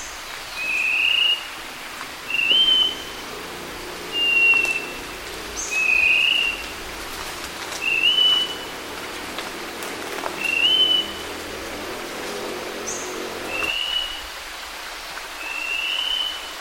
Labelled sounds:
Great Shortwing (Heinrichia calligyna)
- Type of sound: song